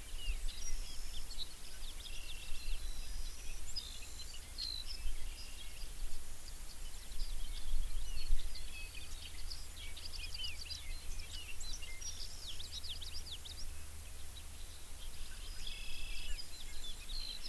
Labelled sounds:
Bobolink (Dolichonyx oryzivorus)
- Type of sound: song